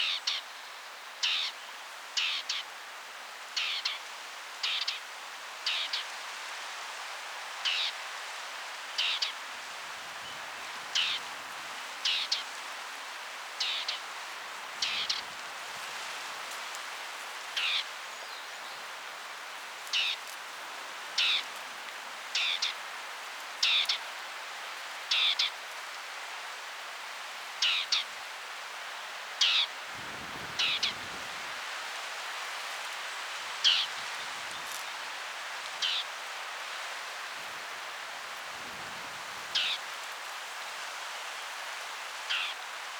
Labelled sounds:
Dartford Warbler (Curruca undata)
- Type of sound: alarm call